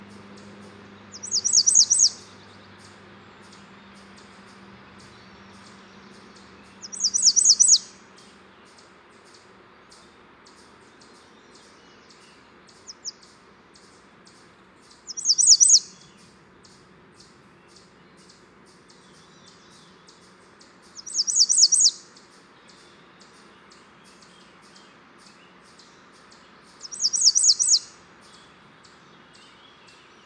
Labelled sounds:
American Redstart (Setophaga ruticilla)
- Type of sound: song
- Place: Cow Path Lane, Hollis, Hillsborough County, New Hampshire, United States
- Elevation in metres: 90
- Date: 2021-05-22 08:30